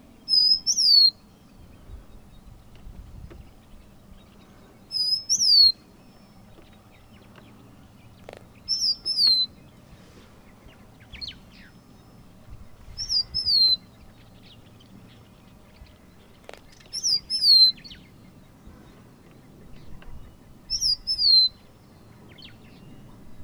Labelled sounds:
Rufous-naped Lark (Mirafra africana)
- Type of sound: call